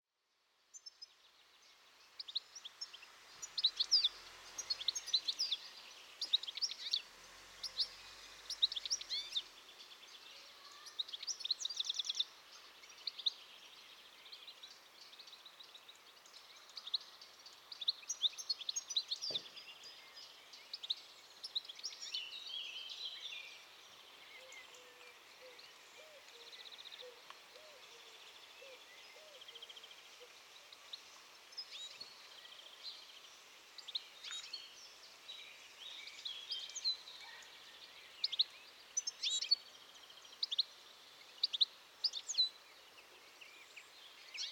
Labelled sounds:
European Goldfinch (Carduelis carduelis)
- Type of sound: song
- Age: adult
- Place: Ocean vacances (near Saint-Georges-de-Didonne), Charente-Maritime, Nouvelle-Aquitaine, France
- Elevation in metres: 20
- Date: 2023-04-29 09:12